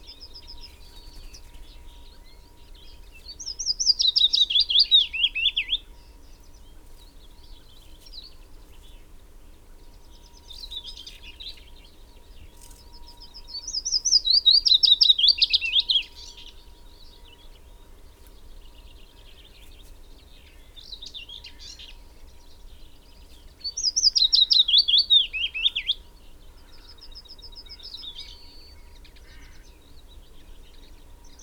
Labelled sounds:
Willow Warbler (Phylloscopus trochilus)
- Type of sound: song